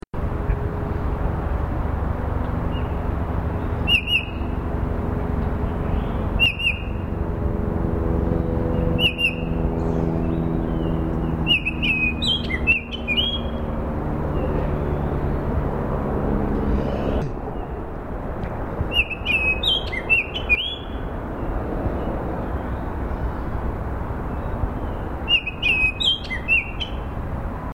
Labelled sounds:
Baltimore Oriole (Icterus galbula)
- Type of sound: song
- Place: United States Inwood Hill Park, New York City, United States
- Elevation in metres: 40
- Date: 2007-05-14 9:00